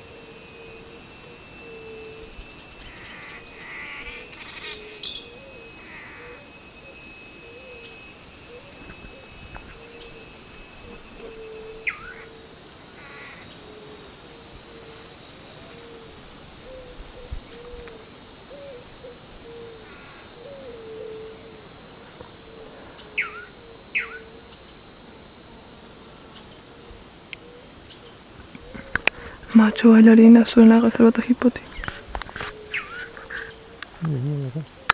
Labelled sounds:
Blue Manakin (Chiroxiphia caudata)